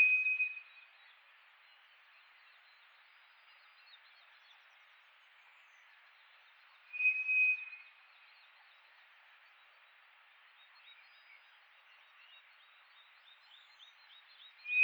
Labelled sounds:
White's Thrush (Zoothera aurea)
- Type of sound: song